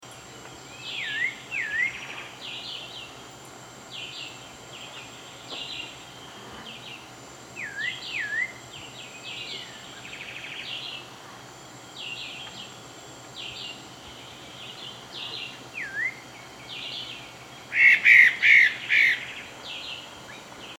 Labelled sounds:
Pale-breasted Thrush (Turdus leucomelas)
- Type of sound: call, subsong
- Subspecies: albiventer
- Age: adult
- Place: Cirandeira Bela, Manacapuru, Amazonas, Brazil
- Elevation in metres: 20
- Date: 2020-07-02 07:00